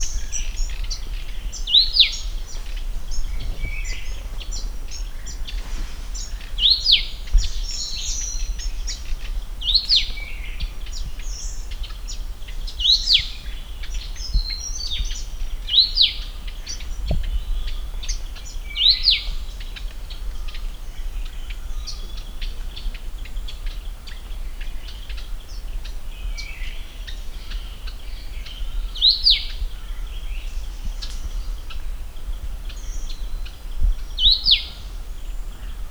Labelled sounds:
Buff-breasted Babbler (Pellorneum tickelli)
- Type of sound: song
- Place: Mae Wong National Park, Thailand
- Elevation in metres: 1200
- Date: 2020-12-02 08:00